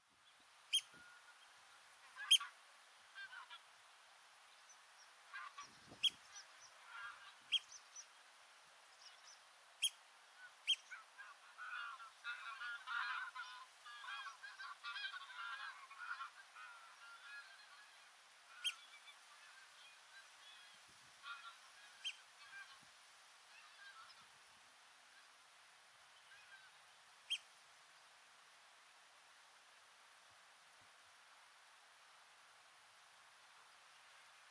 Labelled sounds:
Eurasian Oystercatcher (Haematopus ostralegus)
- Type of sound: alarm call
- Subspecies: ostralegus
- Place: Amstelveen, Middelpolder, Netherlands
- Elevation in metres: -10
- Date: 2016-07-17 10:00
- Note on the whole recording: Presumed pair (probably just one bird calling)